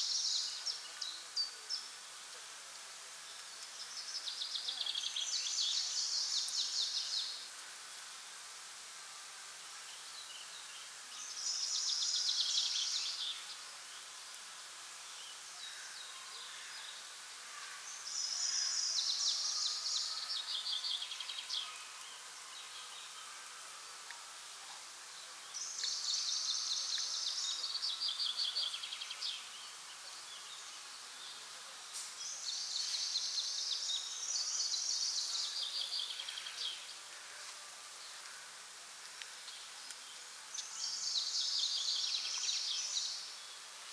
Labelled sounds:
Greenish Warbler (Phylloscopus trochiloides)
- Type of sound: song